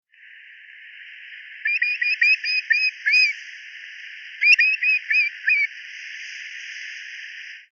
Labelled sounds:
Eurasian Curlew (Numenius arquata)